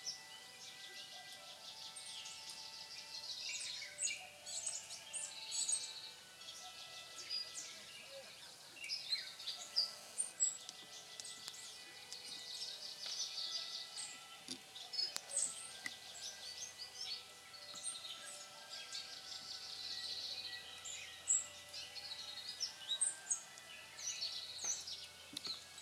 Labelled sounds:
Asian Brown Flycatcher (Muscicapa dauurica)
- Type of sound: subsong